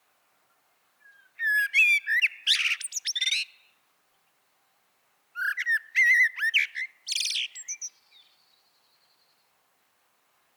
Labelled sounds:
Common Blackbird (Turdus merula)
- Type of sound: song